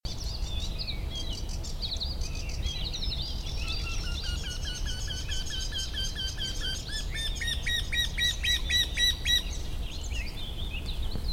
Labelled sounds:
Eurasian Wryneck (Jynx torquilla)
- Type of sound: song
- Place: Hate, Slovakia
- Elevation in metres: 147
- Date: 2012-05-05 8:38
- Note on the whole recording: Probably the male and female duet